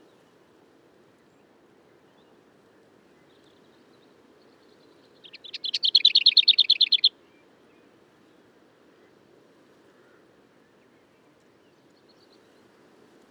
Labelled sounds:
Lesser Whitethroat (Curruca curruca)
- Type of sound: song